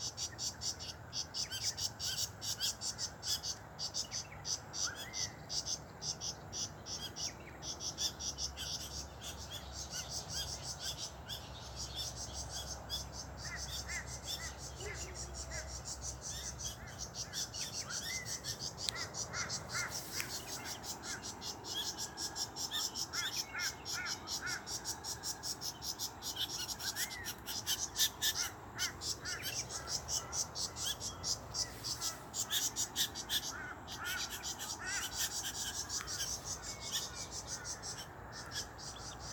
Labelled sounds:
Lewin's Honeyeater (Meliphaga lewinii)
- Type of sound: alarm call
- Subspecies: lewinii
- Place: Aspley, Brisbane City, Queensland, Australia
- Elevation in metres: 30
- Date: 2020-04-02 06:22